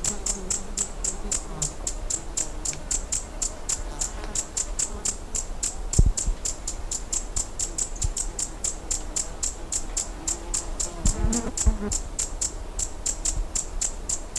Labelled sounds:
Speckled Hummingbird (Adelomyia melanogenys)
- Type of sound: call